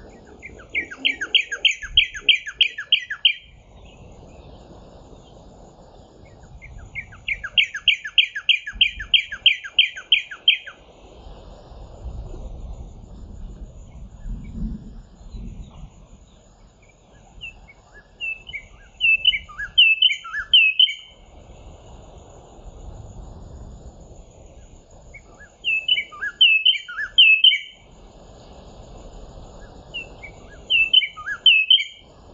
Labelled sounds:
White-browed Robin-Chat (Cossypha heuglini)
- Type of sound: song